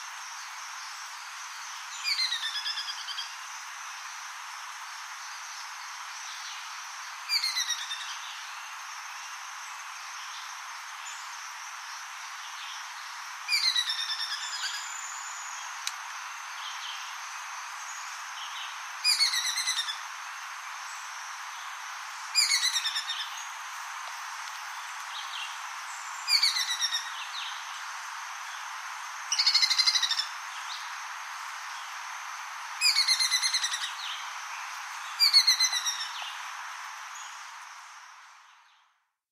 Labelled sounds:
White-shouldered Fire-eye (Pyriglena leucoptera)
- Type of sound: call
- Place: Red Trail, Reserva Ecologica Guapiaçu, RJ, Brazil
- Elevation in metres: 700
- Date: 2015-11-29 08:55